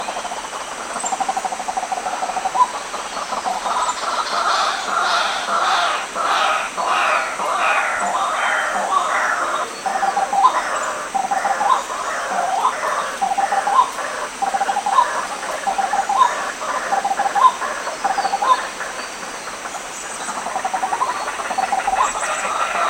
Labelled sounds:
White-breasted Waterhen (Amaurornis phoenicurus)
- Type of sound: call
- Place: Kudawa town, Ratnapura, Sabaragamuwa Province, Sri Lanka
- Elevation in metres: 300
- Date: 2016-12-02 17:30